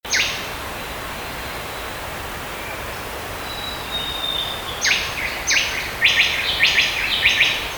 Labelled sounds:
Common Square-tailed Drongo (Dicrurus ludwigii)
- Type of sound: call
- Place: Ndundulu, Udzungwa Mts, Iringa Region, Tanzania
- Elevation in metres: 1520
- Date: 1991-07-29 07:12